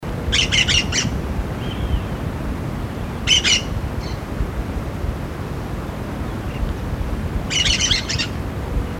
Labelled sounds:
Yellow-chevroned Parakeet (Brotogeris chiriri)
- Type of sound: alarm call, flight call
- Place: Rivadavia, Salta, Argentina
- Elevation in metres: 200
- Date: 2003-01-06 11:30
- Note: Vocalizando en vuelo, se posaron en un Quebracho Colorado y seguian vocalizando, un B magnirostris vocalizo muy cerca